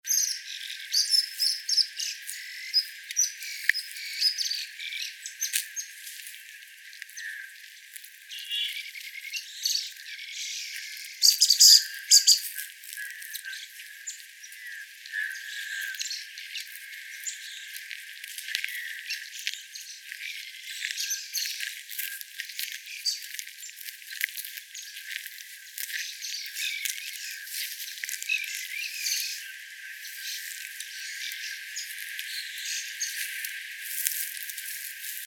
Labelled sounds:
Rufous Babbler (Argya subrufa)
- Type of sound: call
- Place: Mhadei Wildlife Sanctuary (near Surla), North Goa, Goa, India
- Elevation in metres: 750
- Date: 2017-02-12 16:00